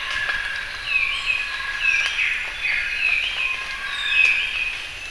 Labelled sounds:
Black-capped Becard (Pachyramphus marginatus)
- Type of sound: song
- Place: Rio Cristalino Jungle Lodge, Mato Grosso, Brazil
- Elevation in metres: 200
- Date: 2005-07-26 06:15